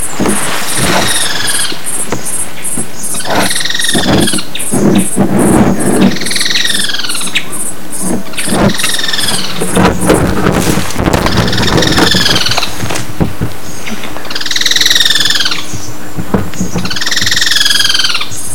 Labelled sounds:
Flammulated Treehunter (Thripadectes flammulatus)
- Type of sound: song